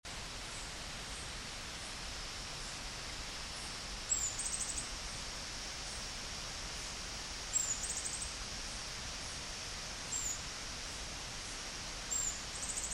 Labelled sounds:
Olive Finch (Arremon castaneiceps)
- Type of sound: song
- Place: Montezuma Peak Road, Pueblo Rico, Risaralda, W Andes - Tatama National Park, Colombia
- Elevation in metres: 1350
- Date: 2016-04-10 15:30
- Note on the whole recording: A very tame bird that came to take food on the side of the road